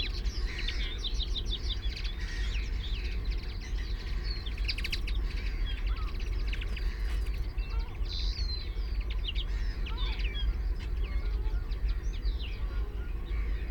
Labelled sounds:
Common Linnet (Linaria cannabina)